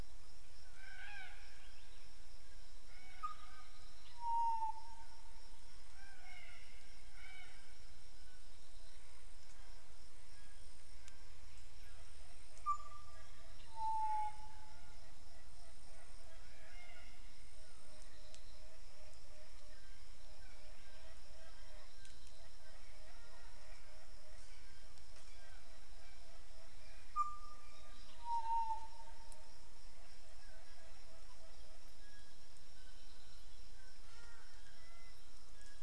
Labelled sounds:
Pied Butcherbird (Cracticus nigrogularis)
- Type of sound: call
- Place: K09, Kakadu, West Arnhem Shire, Northern Territory, Australia
- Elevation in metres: 30
- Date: 2018-05-05 06:50